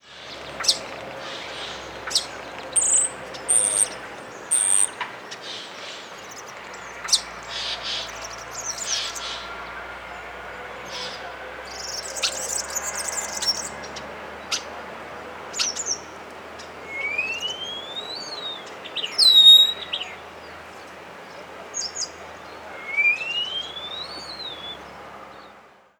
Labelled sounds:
Spotless Starling (Sturnus unicolor)
- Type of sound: song
- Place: Centre de Camping, Ain Soltane, Ghardimaou, Gouvernorat de Jendouba, Tunisia
- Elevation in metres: 750
- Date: 2016-02-24 07:40